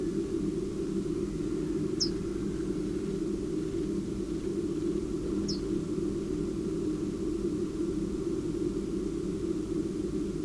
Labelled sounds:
Yellowhammer (Emberiza citrinella)
- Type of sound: nocturnal flight call
- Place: Guerfand, Saône-et-Loire, Bourgogne-Franche-Comté, France
- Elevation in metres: 200
- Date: 2020-12-18 06:25